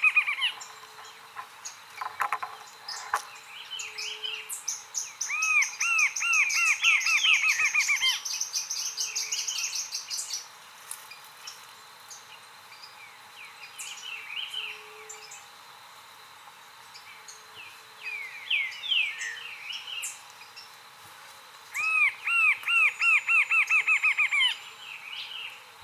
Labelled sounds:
Rufous-capped Antshrike (Thamnophilus ruficapillus)
- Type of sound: song